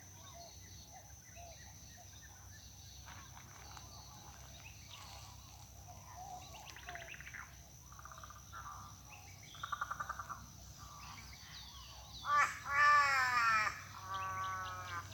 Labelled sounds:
Torresian Crow (Corvus orru)